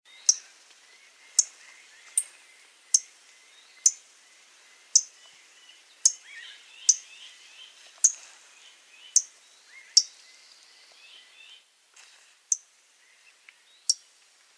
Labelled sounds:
Dark-eyed Junco (Junco hyemalis)
- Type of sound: call
- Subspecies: townsendi
- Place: La Corona Arriba, Sierra San Pedro Martir, Baja California, Mexico
- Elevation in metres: 2300
- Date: 2001-06-15 08:05